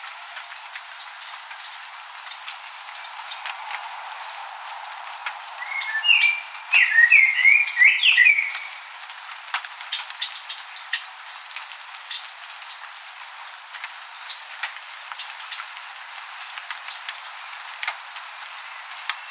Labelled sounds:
Common Blackbird (Turdus merula)
- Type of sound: song